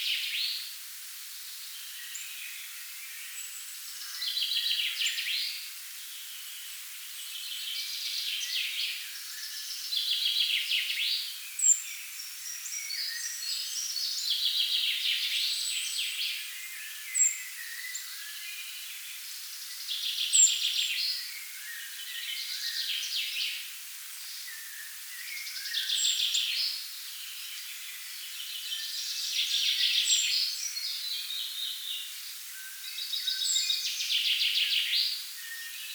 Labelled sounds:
Eurasian Treecreeper (Certhia familiaris)